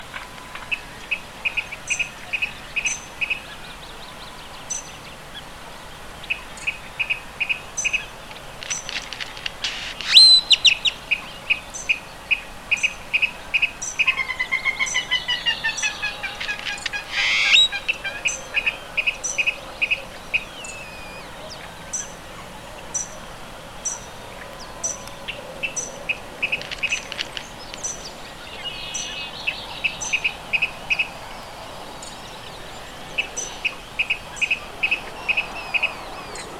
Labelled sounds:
Virginia Rail (Rallus limicola)
- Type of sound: song
- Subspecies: friedmanni
- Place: Almoloya marshes, México, Mexico
- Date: 2003-04-19 10:00
- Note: ID certainty 100%. (Archiv. tape 169 side B track 35 seq. C)